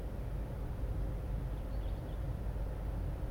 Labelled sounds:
Woodlark (Lullula arborea)
- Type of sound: nocturnal flight call
- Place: Bodegraven, Bodegraven-Reeuwijk, Zuid-Holland, Netherlands
- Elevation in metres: 0
- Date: 2020-11-10 3:58
- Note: uncertain, is this a woodlark or something else?